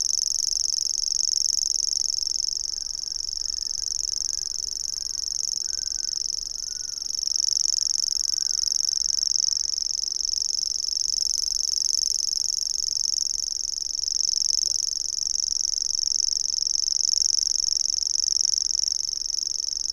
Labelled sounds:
Common Grasshopper Warbler (Locustella naevia)
- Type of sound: song